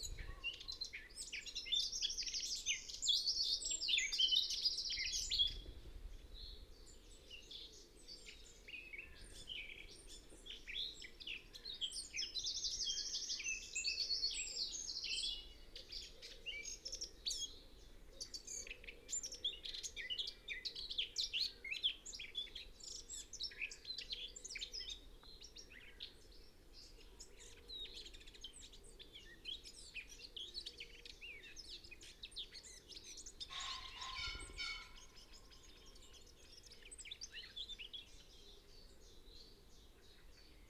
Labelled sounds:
Eurasian Blackcap (Sylvia atricapilla)
- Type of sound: song